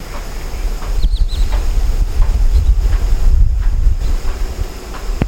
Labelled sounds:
Wood Sandpiper (Tringa glareola)
- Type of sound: flight call
- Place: 田寮洋, New Taipei City, Taiwan
- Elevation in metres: 10
- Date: 2022-09-07 09:29